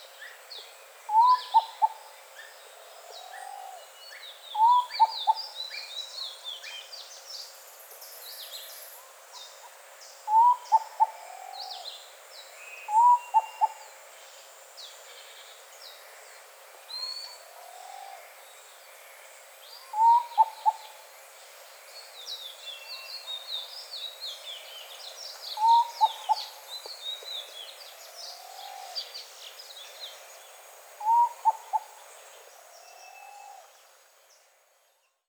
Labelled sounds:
Dusky Pigeon (Patagioenas goodsoni)
- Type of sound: song